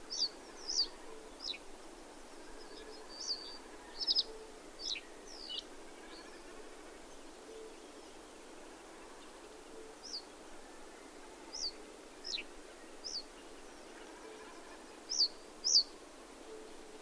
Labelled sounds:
Common Reed Bunting (Emberiza schoeniclus)
- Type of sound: song